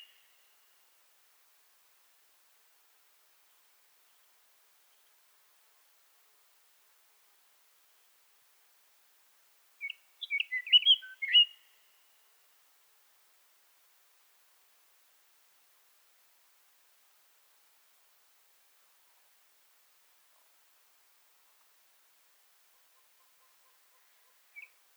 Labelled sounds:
Scott's Oriole (Icterus parisorum)
- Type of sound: song